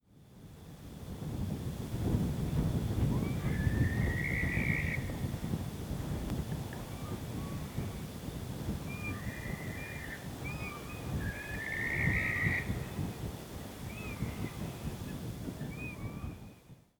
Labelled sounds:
Western Barn Owl (Tyto alba)
- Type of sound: call, flight call
- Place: Hoya de Huesca/Plana de Uesca (near Montmesa), Huesca, Aragón, Spain
- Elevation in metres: 420
- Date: 2021-03-28 20:30
- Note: High-pass 500hz Noise-reduction -5db Normalized -12db